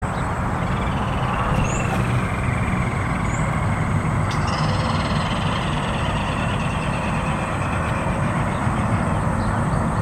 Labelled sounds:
Ruddy-breasted Crake (Zapornia fusca)
- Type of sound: song
- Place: Tambon Nong Kae, Amphoe Hua Hin, Chang Wat Prachuap Khiri Khan, Thailand
- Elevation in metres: 20
- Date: 2016-01-18 09:00